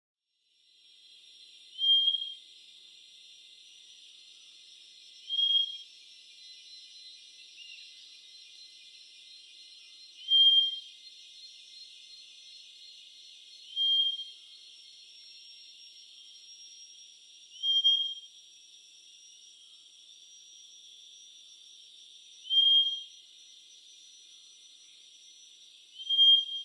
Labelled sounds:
Rufous-winged Philentoma (Philentoma pyrhoptera)